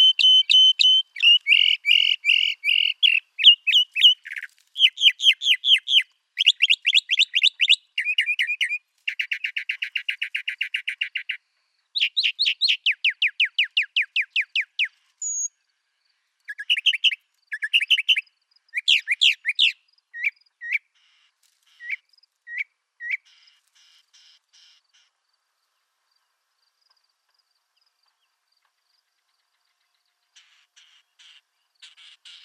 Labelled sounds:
Northern Mockingbird (Mimus polyglottos)
- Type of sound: song